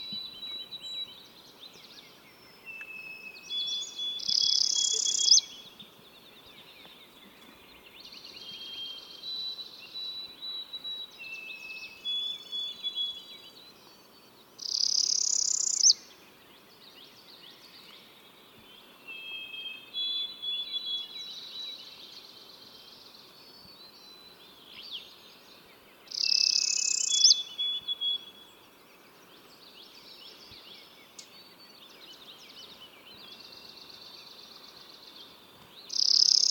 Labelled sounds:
Northern Parula (Setophaga americana)
- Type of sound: song
- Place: Scott Bog Road, Coos Co., New Hampshire, United States
- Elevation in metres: 600
- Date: 2021-06-18 05:00